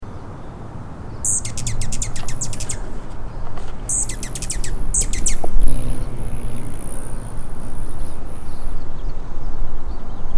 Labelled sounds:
Rufous Hummingbird (Selasphorus rufus)
- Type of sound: call
- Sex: male
- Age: adult
- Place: Twin Spruce Rd area, Jefferson County, Colorado, United States
- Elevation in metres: 2400
- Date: 2018-07-29 14:00
- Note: Dominating feeder at my house